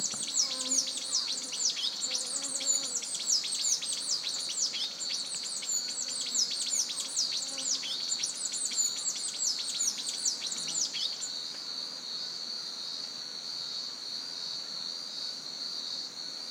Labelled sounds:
Palm Tanager (Thraupis palmarum)
- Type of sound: song
- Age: adult
- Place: East of Los Indios, Federico Roman, Pando Department, Bolivia
- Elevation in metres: 160
- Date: 2021-08-25 17:50